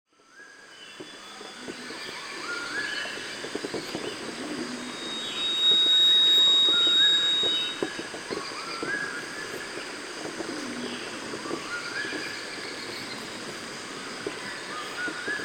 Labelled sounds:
Glossy-mantled Manucode (Manucodia ater)
- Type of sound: song
- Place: Waigeo, Raja Ampat Islands, West Papua, Indonesia
- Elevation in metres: 750
- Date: 2014-12-30 06:11
- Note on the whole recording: Unfortunately rain!